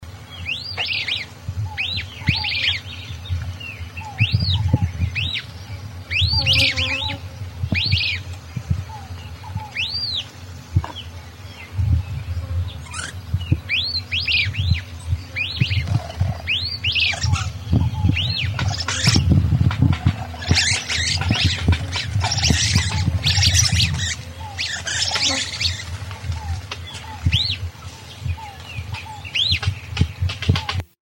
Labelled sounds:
Long-tailed Tyrant (Colonia colonus)
- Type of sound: call
- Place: Córrego Fundo, Catalão, Goiás state, Brazil
- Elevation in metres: 700
- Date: 2006-07-25 09:30